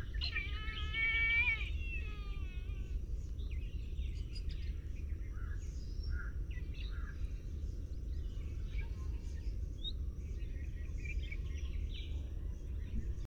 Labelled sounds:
Brahminy Kite (Haliastur indus)
- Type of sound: flight call